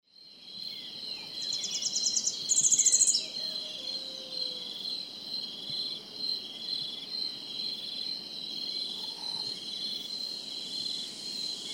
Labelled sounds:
Tropical Parula (Setophaga pitiayumi)
- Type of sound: song
- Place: Zumba - Zamora-Chinchipe (Sector Mirador), Ecuador
- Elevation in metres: 1800
- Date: 2016-02-16 07:00